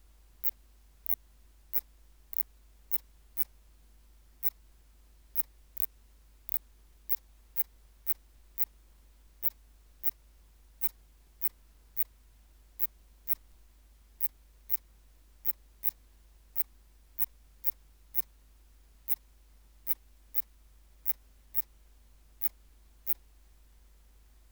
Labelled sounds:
Mediterranean Katydid (Phaneroptera nana)
- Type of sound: ? calling song